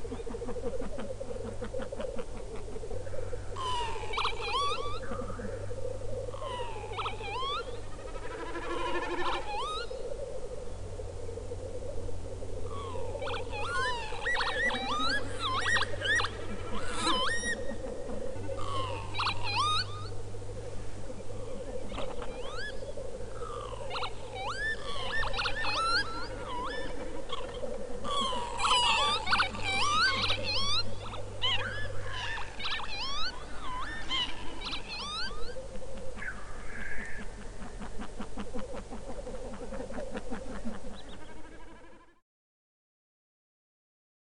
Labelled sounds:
Northern Lapwing (Vanellus vanellus)